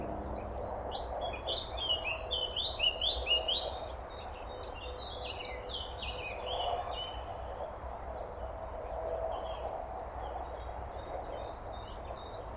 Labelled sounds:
Eurasian Blackcap (Sylvia atricapilla)
- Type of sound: song
- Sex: male
- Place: Ligugé, Vienne, Nouvelle-Aquitaine, France
- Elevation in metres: 130
- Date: 2017-03-27 14:00
- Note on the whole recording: See XC386081